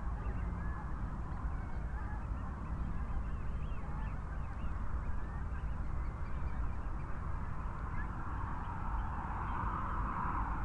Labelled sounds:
Pink-footed Goose (Anser brachyrhynchus)